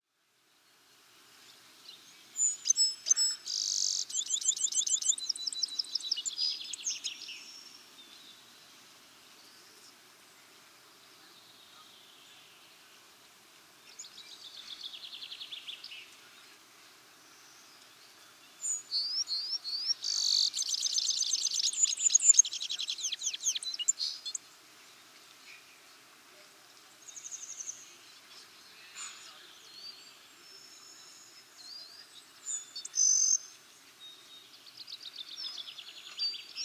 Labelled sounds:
Corsican Finch (Carduelis corsicana)
- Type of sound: song
- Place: Arrondissement de Corte (near Albertacce), Haute-Corse, Corse, France
- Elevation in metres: 1400
- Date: 2021-06-26 18:30